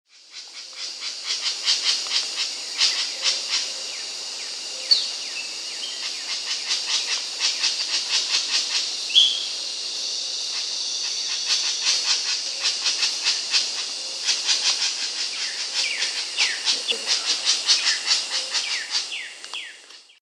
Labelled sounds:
Black-cheeked Ant Tanager (Habia atrimaxillaris)
- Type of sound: call
- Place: Las Esquinas Rainforest Lodge, Puntarenas, Costa Rica
- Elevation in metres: 260
- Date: 2017-01-16 09:00